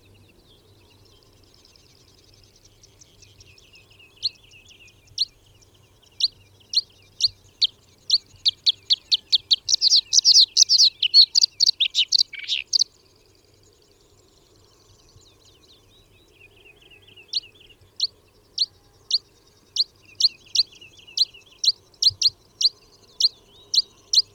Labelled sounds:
Bluethroat (Luscinia svecica)
- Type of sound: song